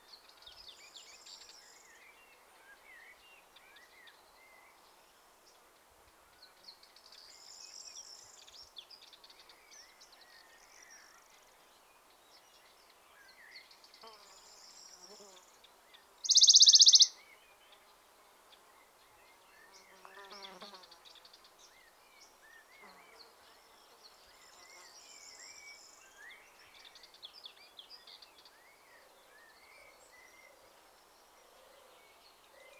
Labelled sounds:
Western Bonelli's Warbler (Phylloscopus bonelli)
- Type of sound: song